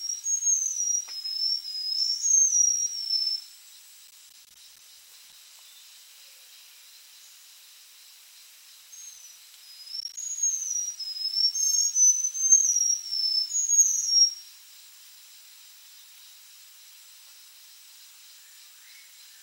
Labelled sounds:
Rufous-browed Flycatcher (Anthipes solitaris)
- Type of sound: song